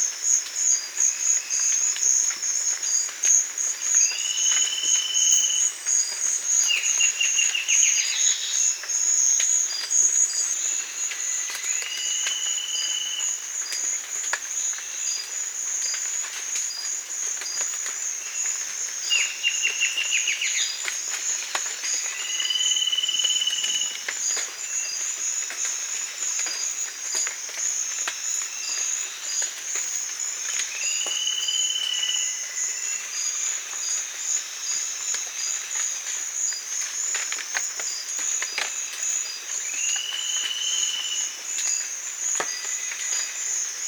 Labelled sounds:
Spix's Warbling Antbird (Hypocnemis striata)
- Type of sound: song